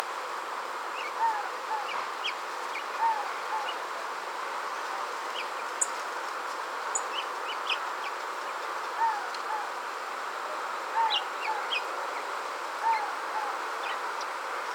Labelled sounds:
Inca Dove (Columbina inca)
- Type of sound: call
- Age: adult
- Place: Chandler, Maricopa County, Arizona, United States
- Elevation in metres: 360
- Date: 2020-01-31 16:02